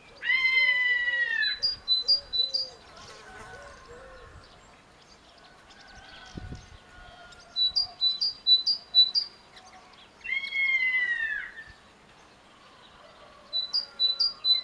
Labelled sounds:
Great Tit (Parus major)
- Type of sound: song